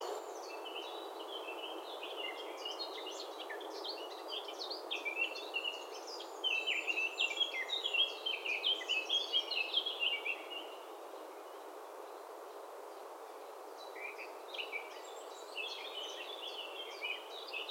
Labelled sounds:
Eurasian Blackcap (Sylvia atricapilla)
- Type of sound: song
- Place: Augsburg, Augsburger Stadtwald, Haunstetter Geräumt -dohei, Germany
- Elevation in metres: 500
- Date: 2016-06-22 13:30